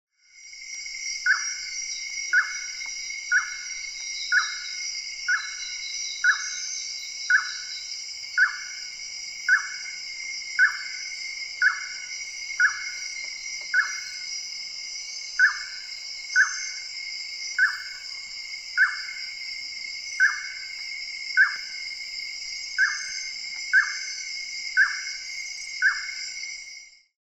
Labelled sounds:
Brown Nightjar (Veles binotatus)
- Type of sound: song
- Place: Kakum National Park, Ghana
- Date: 2022-03-22 18:30